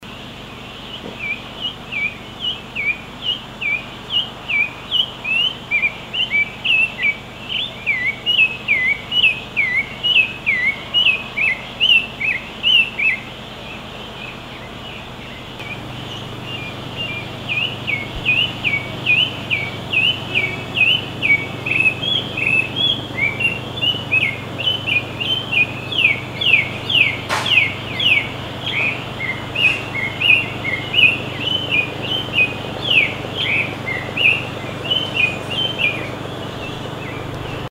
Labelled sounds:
African Thrush (Turdus pelios)
- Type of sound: song
- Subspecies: saturatus
- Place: Foyer du Marin, Douala, Cameroon
- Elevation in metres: 10
- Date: 2012-03-25
- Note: Singing in the gardens of the hotel before sunrise